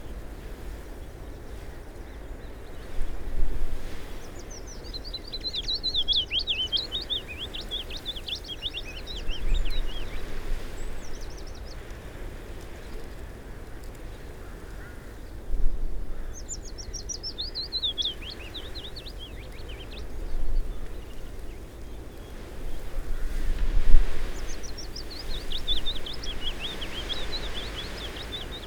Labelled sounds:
Willow Warbler (Phylloscopus trochilus)
- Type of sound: song